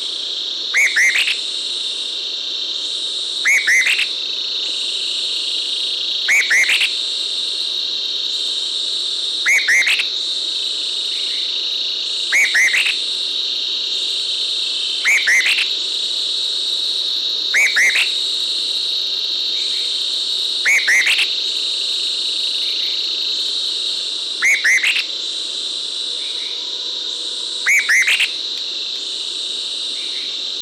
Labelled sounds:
Streak-breasted Scimitar Babbler (Pomatorhinus ruficollis)
- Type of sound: call